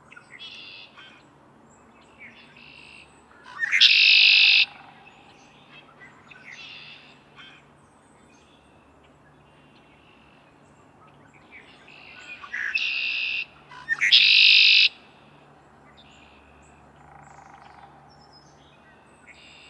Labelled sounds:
Red-winged Blackbird (Agelaius phoeniceus)
- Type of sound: call